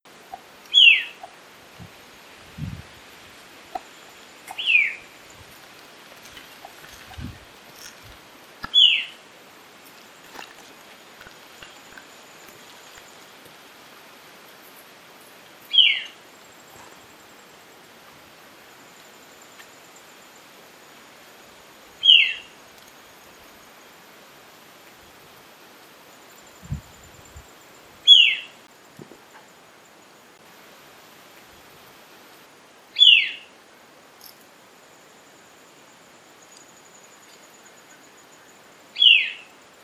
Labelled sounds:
Crane Hawk (Geranospiza caerulescens)
- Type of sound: call
- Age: adult
- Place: Botumirim, Minas Gerais, Brazil
- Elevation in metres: 950
- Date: 2020-01-13 16:31